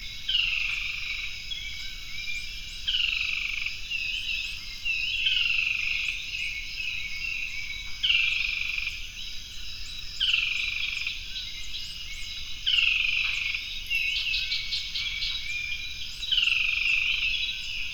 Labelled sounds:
Olive-backed Foliage-gleaner (Automolus infuscatus)
- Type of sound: song
- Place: Presidente Figueiredo area, Amazonas, Brazil
- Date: 2006-07-18 06:00
- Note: ID certainty 100%. (Archiv. tape 391 side B track 43 seq. A)